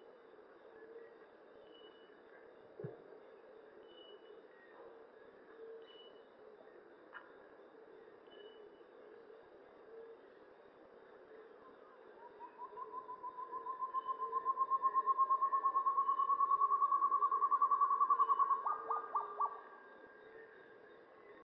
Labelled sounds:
Short-tailed Antthrush (Chamaeza campanisona)
- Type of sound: song